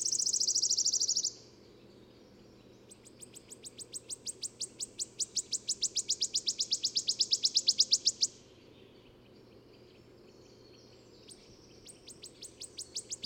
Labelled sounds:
Wood Warbler (Phylloscopus sibilatrix)
- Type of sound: song